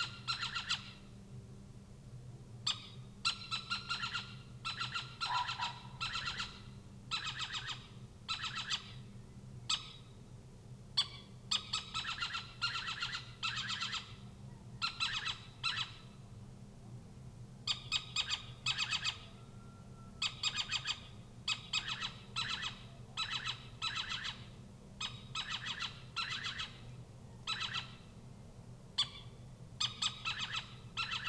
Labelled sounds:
Little Owl (Athene noctua)
- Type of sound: call